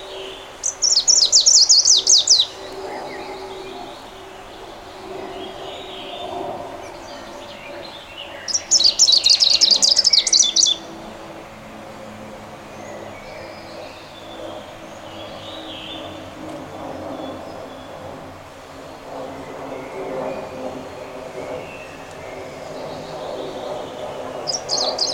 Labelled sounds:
Greenish Warbler (Phylloscopus trochiloides)
- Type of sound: song